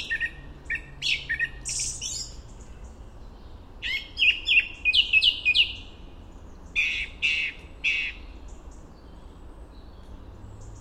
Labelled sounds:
Song Thrush (Turdus philomelos)
- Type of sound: song